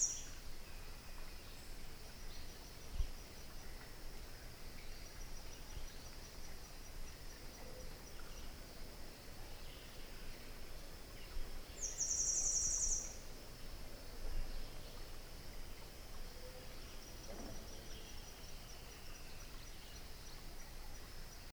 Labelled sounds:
Temminck's Seedeater (Sporophila falcirostris)
- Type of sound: song